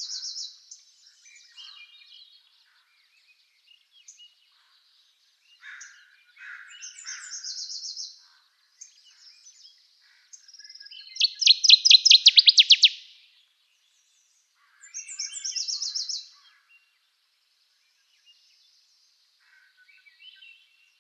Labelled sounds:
Northern Waterthrush (Parkesia noveboracensis)
- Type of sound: song